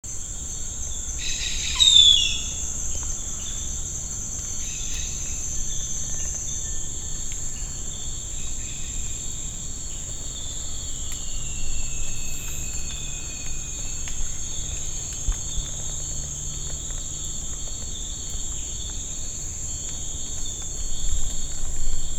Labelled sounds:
White-browed Hawk (Leucopternis kuhli)
- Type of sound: call, song
- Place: Complexo do Belmont, Porto Velho, Rondônia, Brazil
- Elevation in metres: 100
- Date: 2015-10-10 07:46
- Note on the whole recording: Gravações feitas durante o Big Day Brasil. Registro feito na margem direita do Rio Madeira